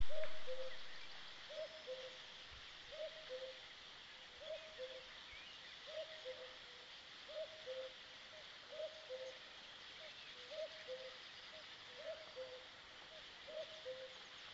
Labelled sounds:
Common Cuckoo (Cuculus canorus)
- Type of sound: song
- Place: Poretskiy rayon, Chuvashia, Russian Federation
- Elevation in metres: 70
- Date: 2013-06-11 03:30